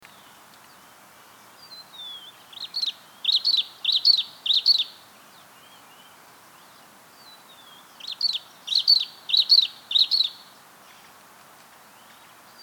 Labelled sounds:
Long-billed Crombec (Sylvietta rufescens)
- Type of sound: song
- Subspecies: pallida
- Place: Polokwane Game Reserve, Polokwane, Limpopo, South Africa
- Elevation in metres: 1300
- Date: 2019-10-30 07:49